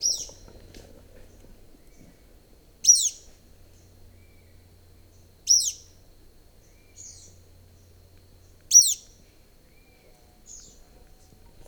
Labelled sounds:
Scaly-throated Foliage-gleaner (Anabacerthia variegaticeps)
- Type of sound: call
- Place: Reserva de la Biosfera de Los Tuxtlas, Veracruz, Mexico
- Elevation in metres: 1200
- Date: 2021-01-06 07:00